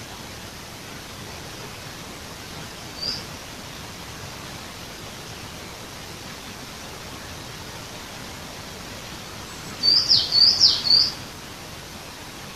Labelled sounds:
Coal Tit (Periparus ater)
- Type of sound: song